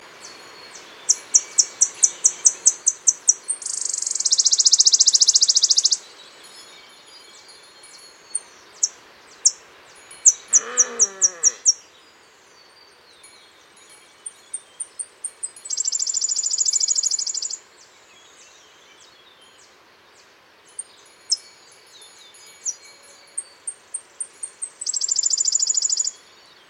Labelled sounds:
Gansu Leaf Warbler (Phylloscopus kansuensis)
- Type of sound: song
- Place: Huzhu Mountains, Qinghai, China
- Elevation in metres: 2600
- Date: 2016-06-17 08:00